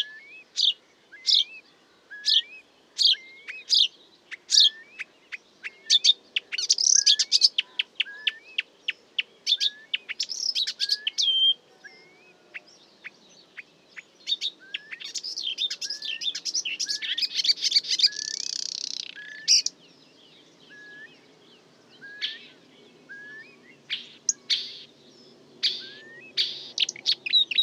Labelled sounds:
Marsh Warbler (Acrocephalus palustris)
- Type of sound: song